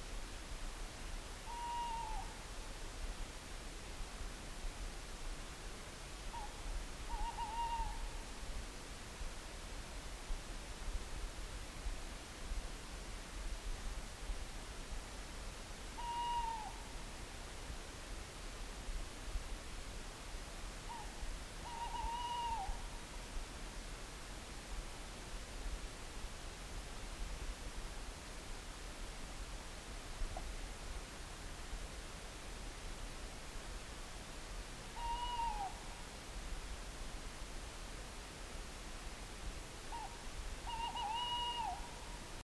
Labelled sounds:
Tawny Owl (Strix aluco)
- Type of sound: song